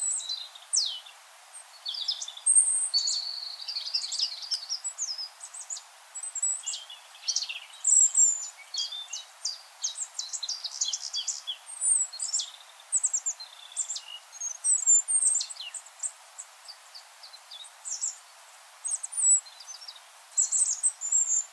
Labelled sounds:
European Robin (Erithacus rubecula)